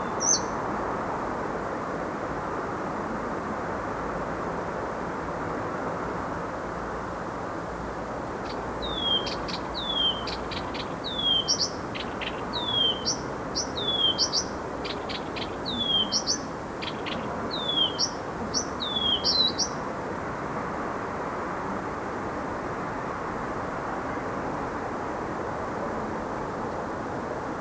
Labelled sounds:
Blyth's Reed Warbler (Acrocephalus dumetorum)
- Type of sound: song